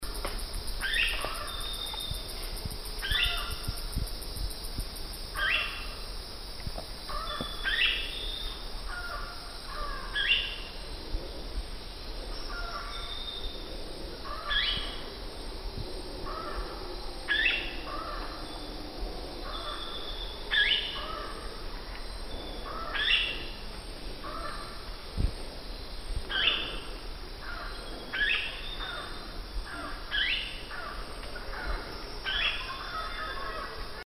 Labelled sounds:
Orange-cheeked Parrot (Pyrilia barrabandi)
- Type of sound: call
- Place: Careiro, Amazonas, Brazil
- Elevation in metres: 40
- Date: 2012-11-01 08:30